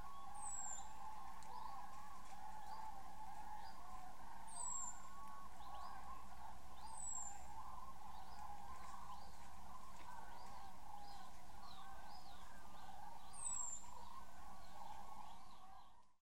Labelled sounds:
Common Blackbird (Turdus merula)
- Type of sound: alarm call